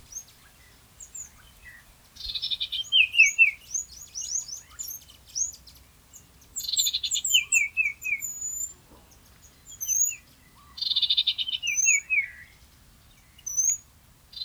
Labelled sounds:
Common Iora (Aegithina tiphia)
- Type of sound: song
- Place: Lam Toiting (near Bangkok), Nong Chok, Bangkok, Thailand
- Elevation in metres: 0
- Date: 2023-12-23 13:31